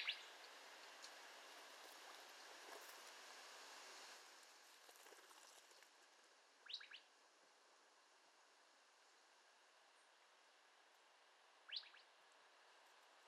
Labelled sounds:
Curve-billed Thrasher (Toxostoma curvirostre)
- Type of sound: dawn calling